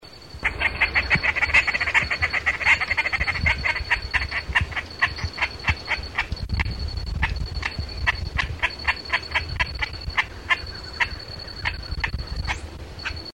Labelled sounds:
Henna-capped Foliage-gleaner (Clibanornis rectirostris)
- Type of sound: song
- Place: Córrego Fundo, Catalão, Goiás state, Brazil
- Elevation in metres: 700
- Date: 2006-09-27 10:00